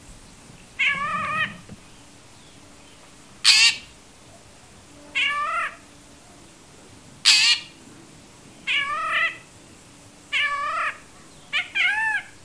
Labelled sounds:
Fork-tailed Drongo (Dicrurus adsimilis)
- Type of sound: call
- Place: Grahamstown, Western District, Eastern Cape, South Africa
- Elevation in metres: 600
- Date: 2016-01-04 19:00
- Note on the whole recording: Fork-tailed Drongo calling and in between calls it mimics a domestic cat. Recorded in a suburban garden on a summer's evening